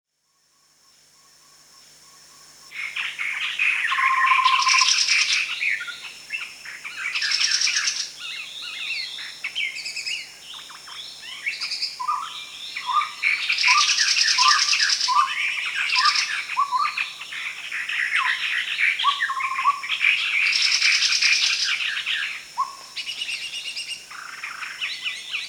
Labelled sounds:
Chestnut-rumped Babbler (Stachyris maculata)
- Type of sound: song
- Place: Borneo Rainforest Lodge, Danum Valley, Sabah, Borneo, Malaysia
- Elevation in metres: 240